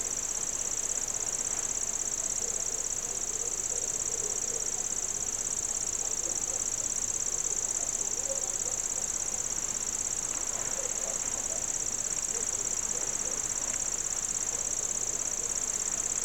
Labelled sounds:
Lanceolated Warbler (Locustella lanceolata)
- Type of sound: song